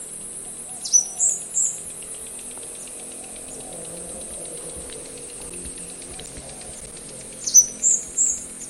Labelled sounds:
Blood-breasted Flowerpecker (Dicaeum sanguinolentum)
- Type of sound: call
- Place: Cibodas Botanical Gardens, Java, Indonesia
- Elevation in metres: 1100
- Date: 2014-10-01 15:30